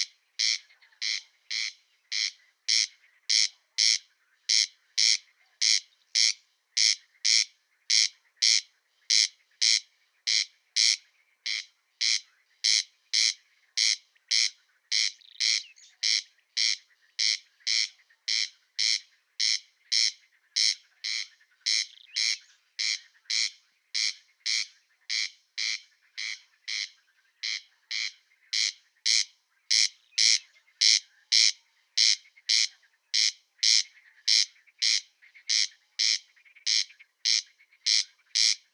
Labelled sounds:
Corn Crake (Crex crex)
- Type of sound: song